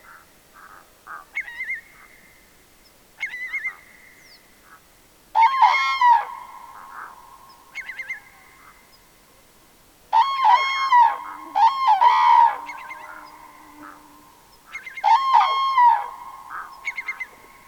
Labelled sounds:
Common Crane (Grus grus)